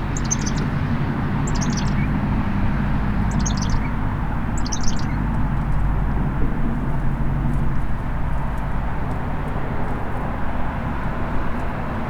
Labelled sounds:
Black-capped Chickadee (Poecile atricapillus)